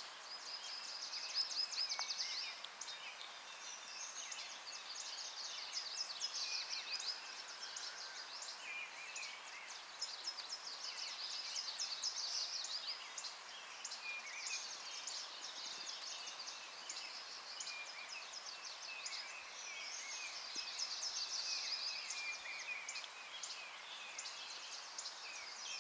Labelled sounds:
Baltimore Oriole (Icterus galbula)
- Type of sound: dawn song